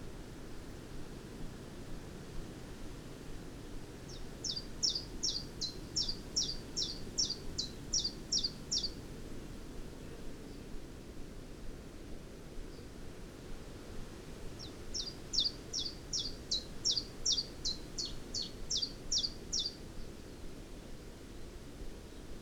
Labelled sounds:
Common Chiffchaff (Phylloscopus collybita)
- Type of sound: song